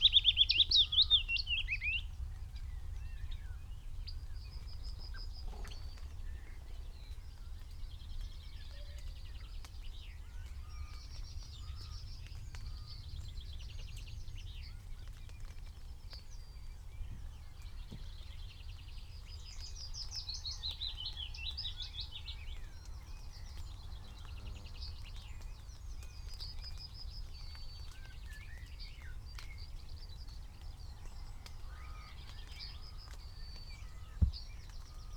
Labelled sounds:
Willow Warbler (Phylloscopus trochilus)
- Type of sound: song